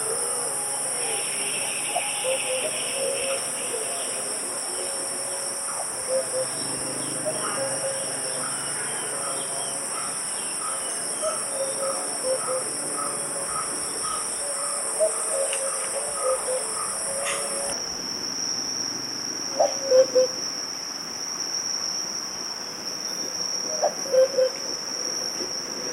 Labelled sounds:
Sunda Cuckoo (Cuculus lepidus)
- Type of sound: song